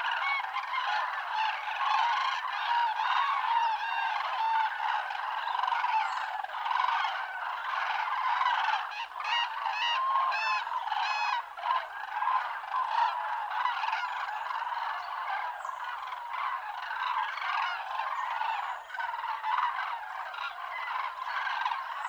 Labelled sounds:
Common Crane (Grus grus)
- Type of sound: call